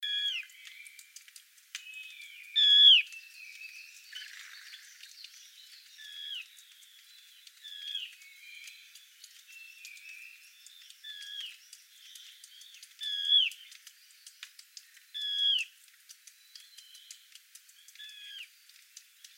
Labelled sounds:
Palawan Striped Babbler (Zosterornis hypogrammicus)
- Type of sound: call
- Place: Narra, Palawan, Mount Victoria, Philippines
- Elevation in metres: 1345
- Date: 2016-05-13 05:30